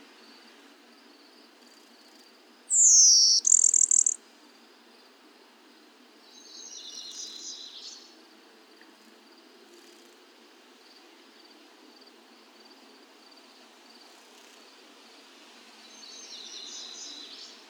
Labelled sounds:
Blue-winged Warbler (Vermivora cyanoptera)
- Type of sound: song